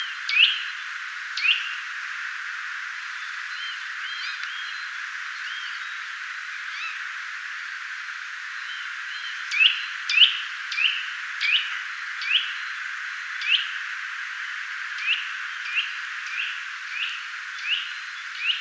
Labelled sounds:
Eurasian Nuthatch (Sitta europaea)
- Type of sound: call
- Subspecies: caesia
- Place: Schlosspark Buch, Berlin, Germany
- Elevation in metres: 60
- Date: 2013-03-24 09:21
- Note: tuit-calls